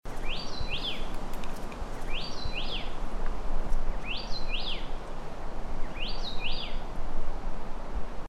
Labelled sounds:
Oahu Elepaio (Chasiempis ibidis)
- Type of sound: song
- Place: Kuliou'ou trail, Oahu, Hawaii, United States
- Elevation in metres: 225
- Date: 2008-03-16 11:00
- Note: Natural song from disturbed forest